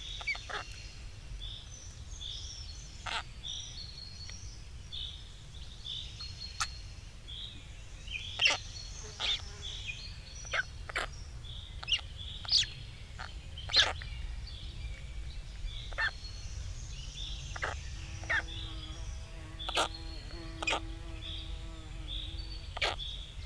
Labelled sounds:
Black Stork (Ciconia nigra)